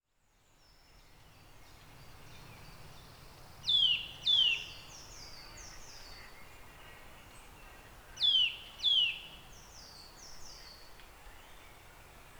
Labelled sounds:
Eurasian Nuthatch (Sitta europaea)
- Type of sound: song
- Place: Northaw, Herts, United Kingdom
- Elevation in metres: 120
- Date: 2024-03-18 08:36